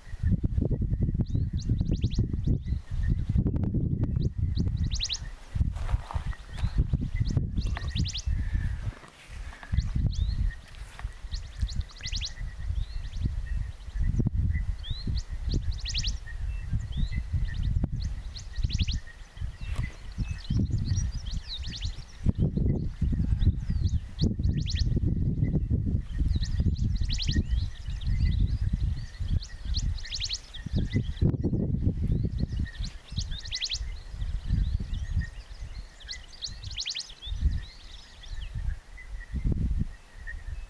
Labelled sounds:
Wailing Cisticola (Cisticola lais)
- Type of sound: call